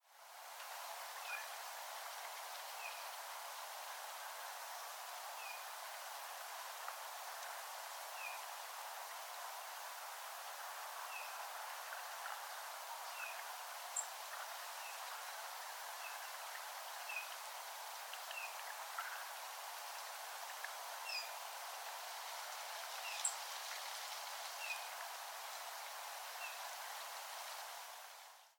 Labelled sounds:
Eurasian Bullfinch (Pyrrhula pyrrhula)
- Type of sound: flight call
- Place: Hällögern; Västerbotten, Sweden
- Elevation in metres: 0
- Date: 2019-10-05 08:00